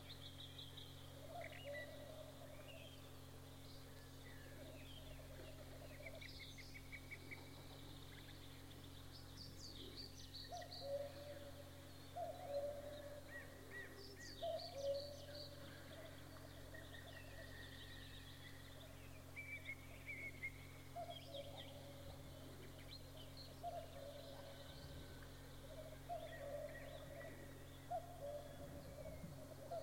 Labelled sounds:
Common Cuckoo (Cuculus canorus)
- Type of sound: song
- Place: Takenetorp, Högboda, Värmland, Sweden
- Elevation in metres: 150
- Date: 1997-05-17 09:00